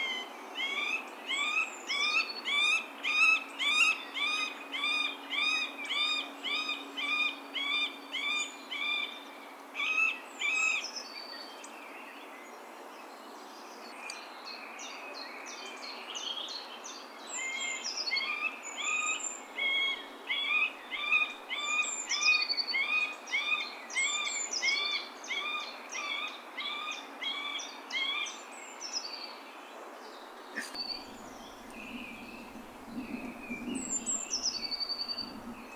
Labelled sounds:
Middle Spotted Woodpecker (Dendrocoptes medius)
- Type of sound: song